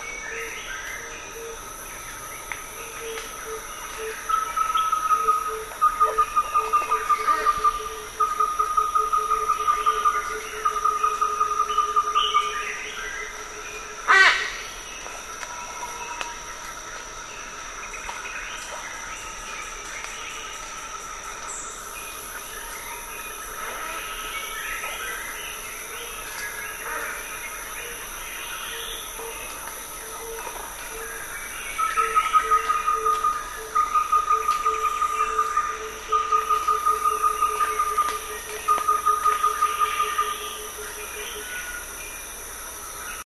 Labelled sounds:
Yellow-throated Tinkerbird (Pogoniulus subsulphureus)
- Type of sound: song